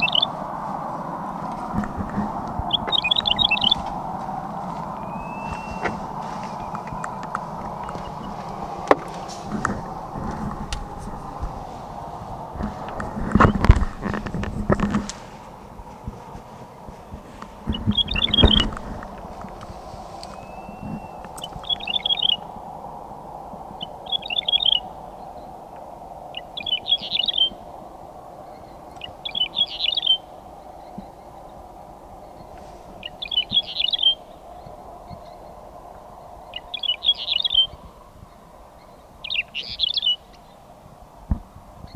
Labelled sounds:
Large-billed Lark (Galerida magnirostris)
- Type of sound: call